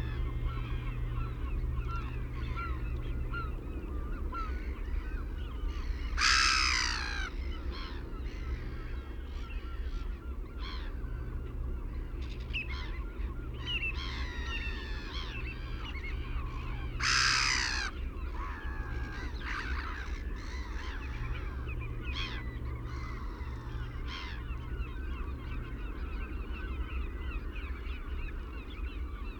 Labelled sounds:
Black-headed Gull (Chroicocephalus ridibundus)